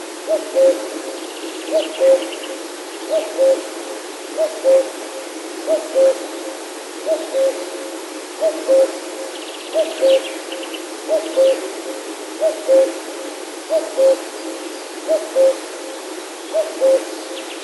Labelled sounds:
Common Cuckoo (Cuculus canorus)
- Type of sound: song